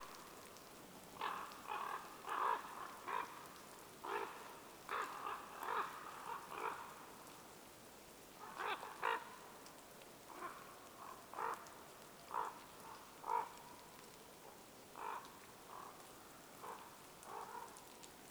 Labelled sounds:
Northern Raven (Corvus corax)
- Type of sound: flight call
- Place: Gmina Rydzyna (near Nowa Wieś), Leszno County, Greater Poland Voivodeship, Poland
- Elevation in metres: 100
- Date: 2023-01-22 08:25